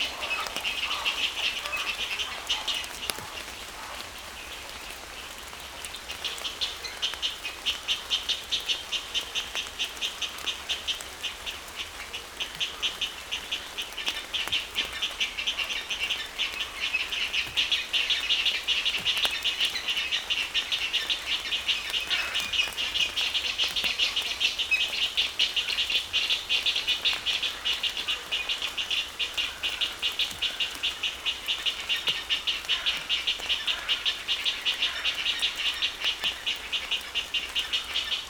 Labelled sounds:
Grey Heron (Ardea cinerea)